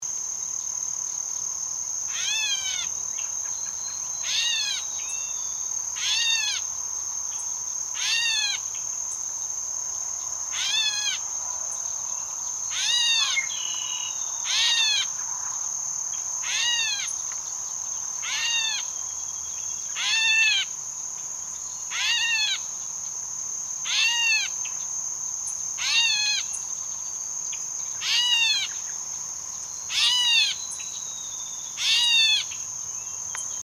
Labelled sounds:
Grey Catbird (Dumetella carolinensis)
- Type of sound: call
- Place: Tama (near Burlington), Des Moines, Iowa, United States
- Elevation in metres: 220
- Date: 2020-08-08 08:30